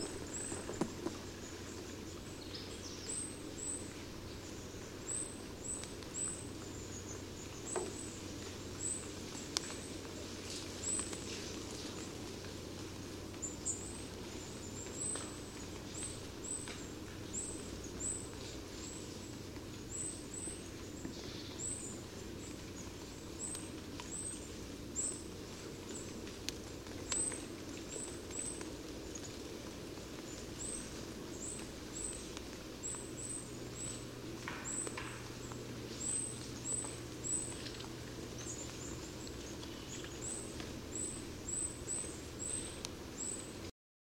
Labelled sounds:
Common Firecrest (Regulus ignicapilla)
- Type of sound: call
- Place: Saint-Pierre-la-Palud, Rhône, Auvergne-Rhône-Alpes, France
- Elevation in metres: 750
- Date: 2018-10-26 08:30